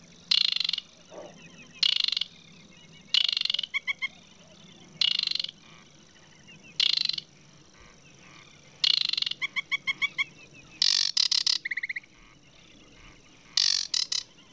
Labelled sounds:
Aquatic Warbler (Acrocephalus paludicola)
- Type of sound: song